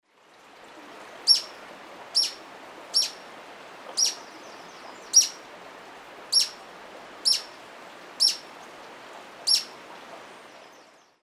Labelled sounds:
Golden-crowned Flycatcher (Myiodynastes chrysocephalus)
- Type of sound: call, calls
- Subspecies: minor
- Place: Napo: Cord. de los Guacamayos (1700-1800 m), Ecuador
- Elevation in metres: 1800